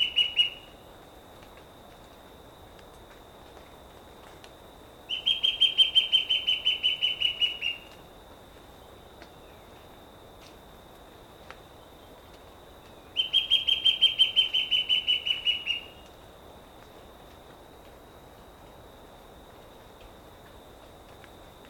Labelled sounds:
Western Fire-eye (Pyriglena maura)